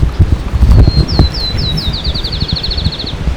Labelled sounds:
Field Sparrow (Spizella pusilla)
- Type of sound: song
- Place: Thompson Park (near Middletown Township), Monmouth County, New Jersey, United States
- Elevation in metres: 20
- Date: 2023-04-28 08:00